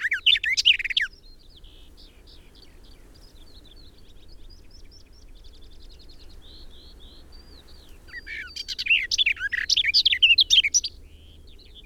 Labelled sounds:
Garden Warbler (Sylvia borin)
- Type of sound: song